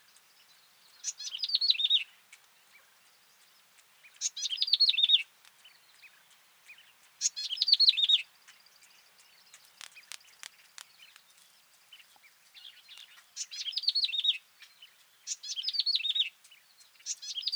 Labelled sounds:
Yellow-bellied Prinia (Prinia flaviventris)
- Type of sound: song